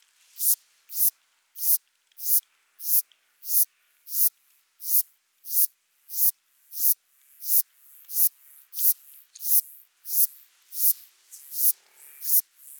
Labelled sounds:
Cottian Toothed Grasshopper (Stenobothrus cotticus)
- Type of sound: calling song
- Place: Arrondissement de Briançon (near Arvieux), Hautes-Alpes, Provence-Alpes-Côte d'Azur, France
- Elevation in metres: 2400
- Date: 2022-07-15 12:00